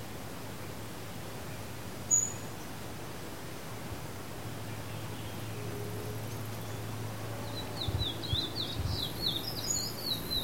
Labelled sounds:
Buff-throated Saltator (Saltator maximus)
- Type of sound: call